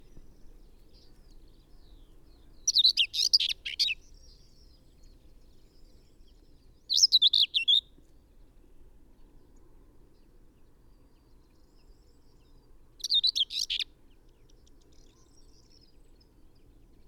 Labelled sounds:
Common Whitethroat (Curruca communis)
- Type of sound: call, song
- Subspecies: communis
- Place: Ryedale District, (near West Lutton), North Yorkshire, England, United Kingdom
- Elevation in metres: 100
- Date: 2019-04-23 06:22
- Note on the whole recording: Whitethroat song ... call ... not filtered ... parabolic ... background noise